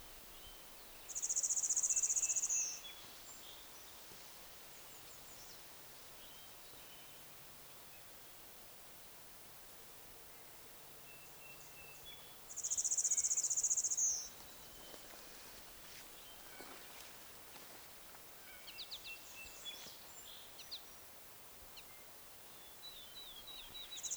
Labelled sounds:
Golden-winged Warbler (Vermivora chrysoptera)
- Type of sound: song
- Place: Kawartha Lakes (near Kirkfield), Kawartha Lakes, Ontario, Canada
- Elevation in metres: 260
- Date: 2023-05-25 08:00